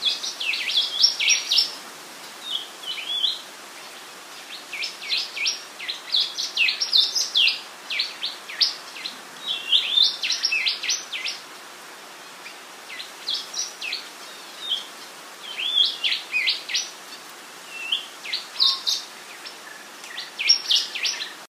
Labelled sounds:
Rufous Whistler (Pachycephala rufiventris)
- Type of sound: song